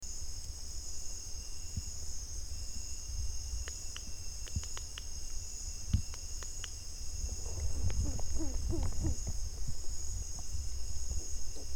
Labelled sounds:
Mottled Owl (Strix virgata)
- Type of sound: song
- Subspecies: borelliana
- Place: Forestal Belga (Cruce Caballero), San Pedro, Misiones, Argentina
- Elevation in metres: 420
- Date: 2019-10-10 10:00